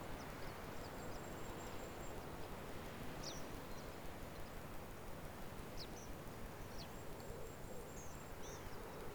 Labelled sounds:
Tawny Pipit (Anthus campestris)
- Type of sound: flight call
- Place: Saint-Vincent-sur-Jard, Vendée, Pays de la Loire, France
- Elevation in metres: 10
- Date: 2021-09-19 08:20
- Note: Migrating bird Active Recorder - Teensy Recorder